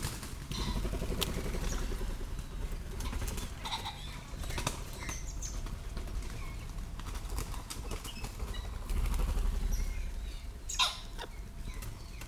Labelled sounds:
Common Pheasant (Phasianus colchicus)